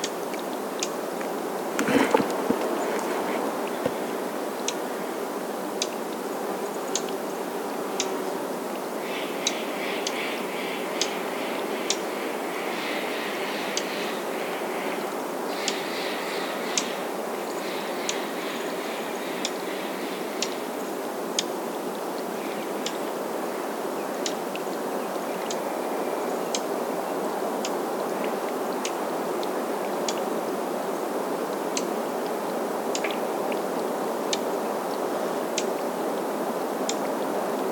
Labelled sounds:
Dark-eyed Junco (Junco hyemalis)
- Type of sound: call